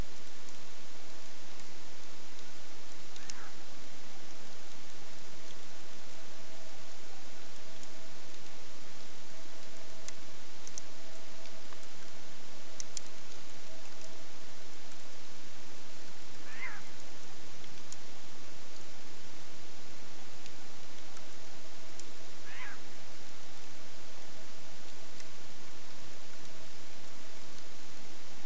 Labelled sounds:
Caspian Tern (Hydroprogne caspia)
- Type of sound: nocturnal flight call
- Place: Sare, Pyrénées-Atlantiques, Nouvelle-Aquitaine, France
- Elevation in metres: 440
- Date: 2022-09-22 02:46
- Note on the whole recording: Projet "Vol de Nuit" - LPO France